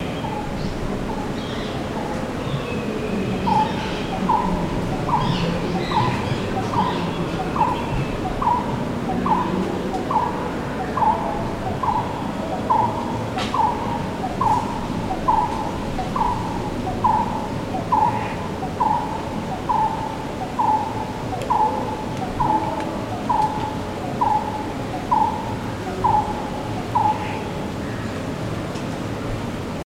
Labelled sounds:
Brown-headed Barbet (Psilopogon zeylanicus)
- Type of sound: call, song
- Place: Dehradun, Dehradun, Uttarakhand, India
- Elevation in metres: 600
- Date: 2019-04-13 16:00